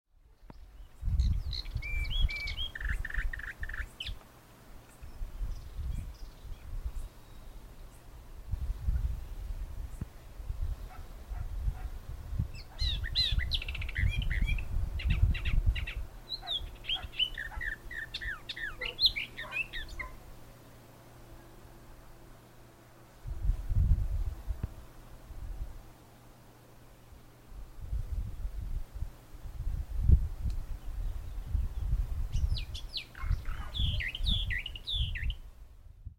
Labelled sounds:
Eastern Orphean Warbler (Curruca crassirostris)
- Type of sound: song
- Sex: male
- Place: Fasano (near Selva di Fasano), Province of Brindisi, Apulia, Italy
- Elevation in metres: 340
- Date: 2013-06-28 19:00
- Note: Registrazione non modificata. Habitat: pendio ripido con macchia mediterranea medio-alta e rocce affioranti. Maschio in canto nel folto. Specie presente in zona almeno dal 2010 e segnalazione accettata dal COI (Janni & Fracasso 2012)